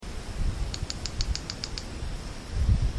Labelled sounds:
Wren-like Rushbird (Phleocryptes melanops)
- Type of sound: song
- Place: Banhado do Maçarico region, Rio Grande, Rio Grande do Sul, Brazil
- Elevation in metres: 7
- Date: 2011-10-06 12:00